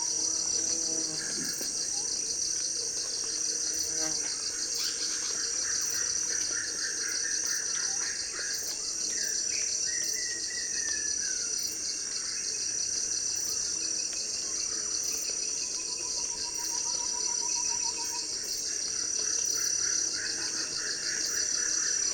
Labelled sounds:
Blue-headed Crested Flycatcher (Trochocercus nitens)
- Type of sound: song